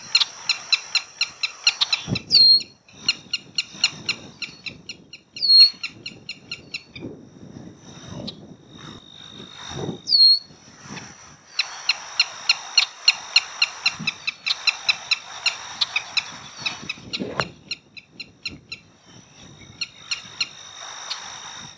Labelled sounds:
Willet (Tringa semipalmata)
- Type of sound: call
- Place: St. Marks National Wildlife Refuge, Florida, Wakulla County, Florida, United States
- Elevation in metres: 0
- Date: 2019-05-01 09:00